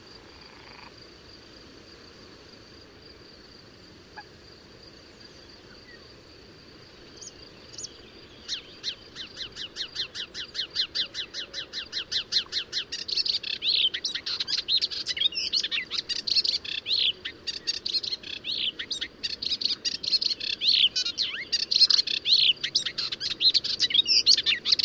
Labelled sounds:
Melodious Warbler (Hippolais polyglotta)
- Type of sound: song